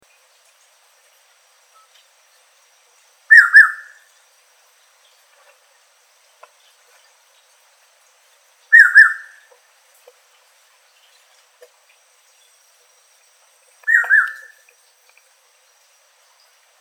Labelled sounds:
Grey-sided Scimitar Babbler (Erythrogenys swinhoei)
- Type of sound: call
- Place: Nanling NNR, Shaoguan Shi, Guangdong Sheng, China
- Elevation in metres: 950
- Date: 2021-09-19 08:40